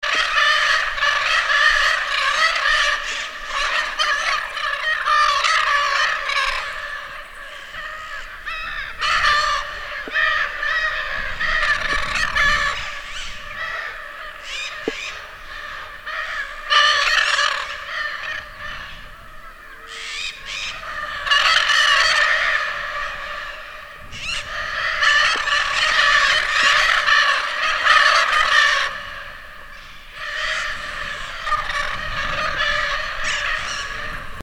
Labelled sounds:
Lear's Macaw (Anodorhynchus leari)
- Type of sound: song
- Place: Canudos, Brazil
- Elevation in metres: 440
- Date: 2016-02-06 06:30